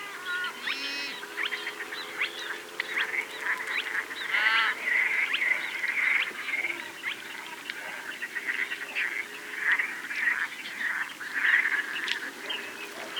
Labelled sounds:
Spotted Crake (Porzana porzana)
- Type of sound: song